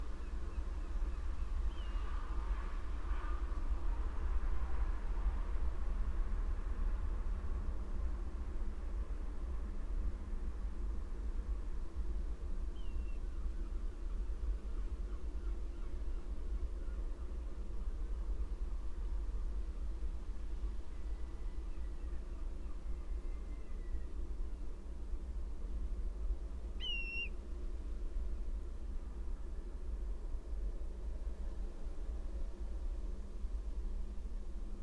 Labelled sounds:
Grey Plover (Pluvialis squatarola)
- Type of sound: nocturnal flight call
- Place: Great Britain, North Yorkshire, England, United Kingdom
- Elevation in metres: 30
- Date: 2020-09-20 00:30